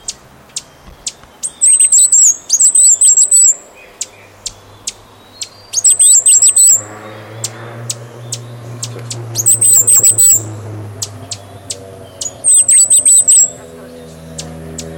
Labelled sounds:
Chestnut-crowned Warbler (Phylloscopus castaniceps)
- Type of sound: call, song
- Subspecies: butleri
- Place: Fraser's Hill, Pahang, Malaysia
- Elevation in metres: 1200
- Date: 2014-07-27 14:30